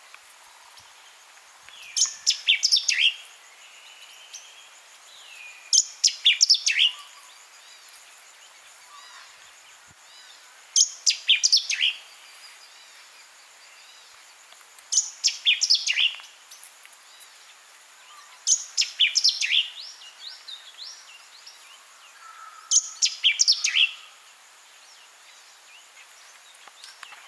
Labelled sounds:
Lemon-bellied Flyrobin (Microeca flavigaster)
- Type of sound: song
- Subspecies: flavigaster
- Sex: male
- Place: Holmes, Darwin Municipality, Northern Territory, Australia
- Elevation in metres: 10
- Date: 2019-08-26 10:00
- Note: Natural calls from pair in nearby tree, perched about a meter apart: the male singing while the female remains silent